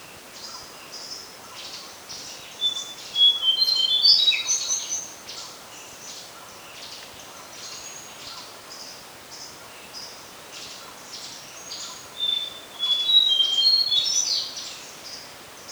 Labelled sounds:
Lesser Shortwing (Brachypteryx leucophris)
- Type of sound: song